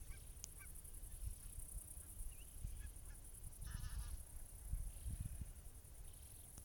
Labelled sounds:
Barnacle Goose (Branta leucopsis)
- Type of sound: call
- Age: adult
- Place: Arrondissement Sint-Niklaas (near Beveren), Oost-Vlaanderen, Vlaams Gewest, Belgium
- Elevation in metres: 0
- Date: 2022-08-18 20:46
- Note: Recorded with RecForge II pro on smartphone. Bird made this call while landing